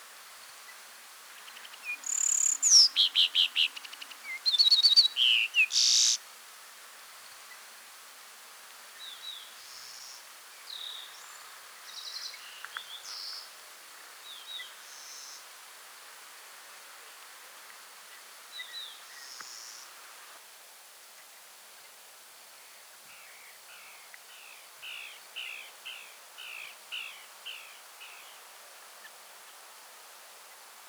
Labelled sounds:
Grass Wren (Cistothorus platensis)
- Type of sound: call, song
- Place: Laguna Negra, Via Nevado del Ruiz, Manizales, Caldas, Colombia
- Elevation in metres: 3850
- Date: 2022-08-06 17:05
- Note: DCB 854-9